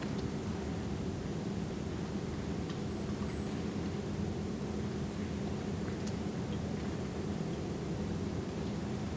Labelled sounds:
Goldcrest (Regulus regulus)
- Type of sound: nocturnal flight call
- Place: Kalmthout, Antwerpen, Vlaanderen, Belgium
- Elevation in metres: 20
- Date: 2020-10-12 02:00